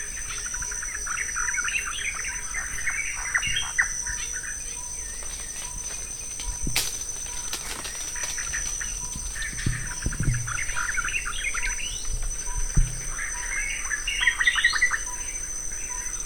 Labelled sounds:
Western Nicator (Nicator chloris)
- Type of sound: song